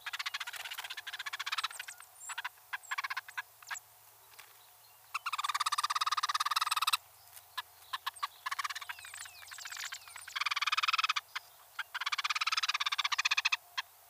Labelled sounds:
Rufous-crowned Sparrow (Aimophila ruficeps)
- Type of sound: call